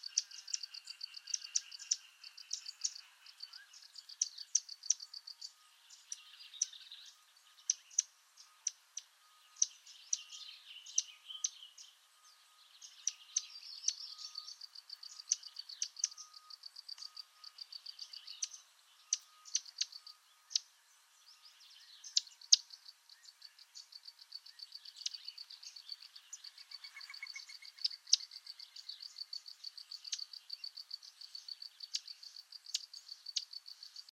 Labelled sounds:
Verdin (Auriparus flaviceps)
- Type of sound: call